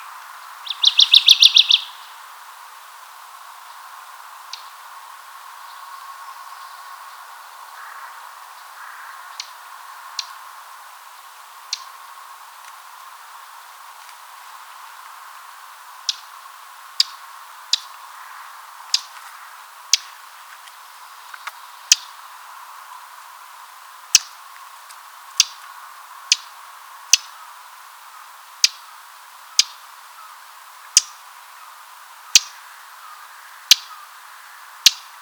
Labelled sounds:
Dusky Warbler (Phylloscopus fuscatus)
- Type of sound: song
- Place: Baikal Ringing Station, Tankhoy, Irkutsk, Russian Federation
- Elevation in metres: 440
- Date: 2018-05-28